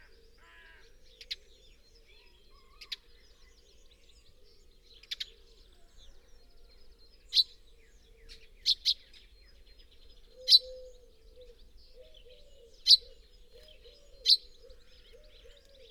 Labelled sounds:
Eurasian Tree Sparrow (Passer montanus)
- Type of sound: call